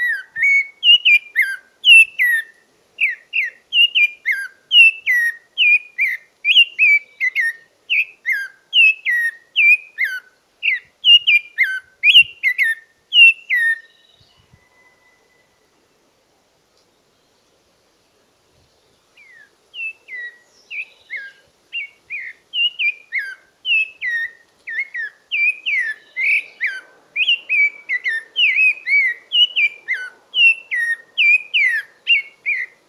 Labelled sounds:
Rufous-bellied Thrush (Turdus rufiventris)
- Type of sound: song